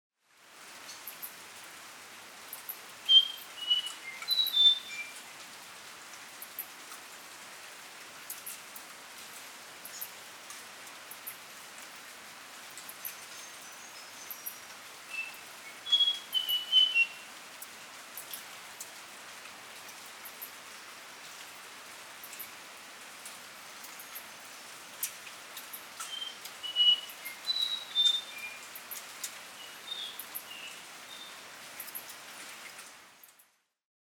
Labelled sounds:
Lesser Ground Robin (Amalocichla incerta)
- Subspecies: brevicauda